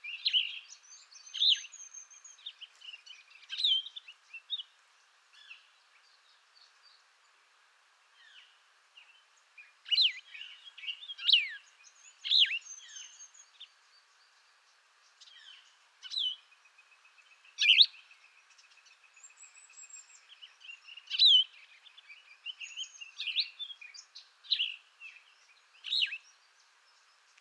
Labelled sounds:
Plumbeous Vireo (Vireo plumbeus)